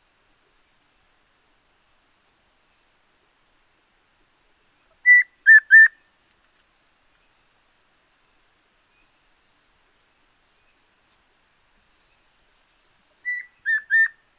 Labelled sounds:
Bay Antpitta (Grallaria capitalis)
- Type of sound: song